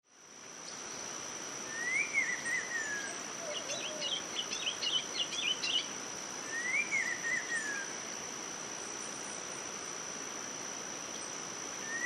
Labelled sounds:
Slate-colored Grosbeak (Saltator grossus)
- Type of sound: song
- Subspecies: grossus
- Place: Gualaquiza, Morona Santiago, Ecuador
- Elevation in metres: 1600
- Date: 2014-04-18 17:00